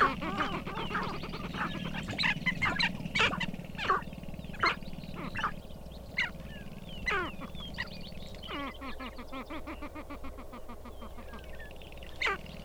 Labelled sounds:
Sharp-tailed Grouse (Tympanuchus phasianellus)